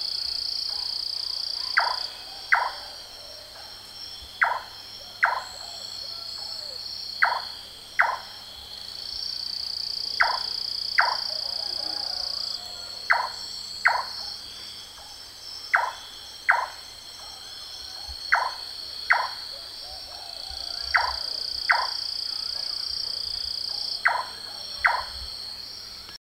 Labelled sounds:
Large-tailed Nightjar (Caprimulgus macrurus)
- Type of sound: song